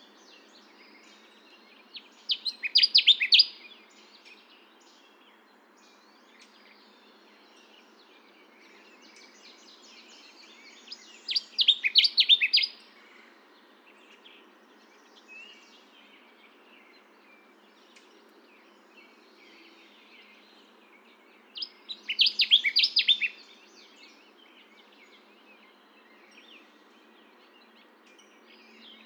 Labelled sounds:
Connecticut Warbler (Oporornis agilis)
- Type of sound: song